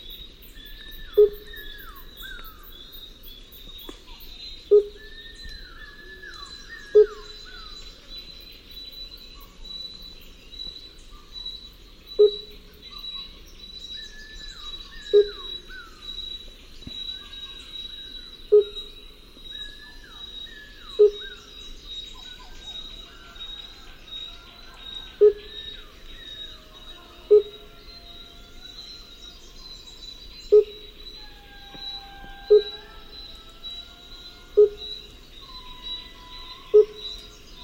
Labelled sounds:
Short-legged Ground Roller (Brachypteracias leptosomus)
- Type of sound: song
- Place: Alaotra-Mangoro, Toamasina Province, Madagascar
- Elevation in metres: 1100
- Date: 2017-11-08 08:00